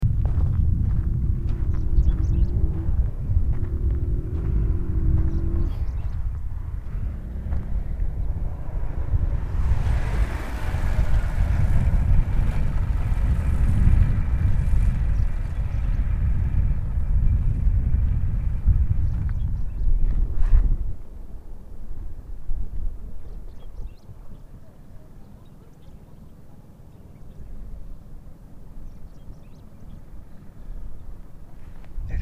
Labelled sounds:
Hellmayr's Pipit (Anthus hellmayri)
- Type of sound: song
- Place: Abra Pampa, Cochinoca, Jujuy Province, Argentina
- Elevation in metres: 3500
- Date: 2013-01-20 12:00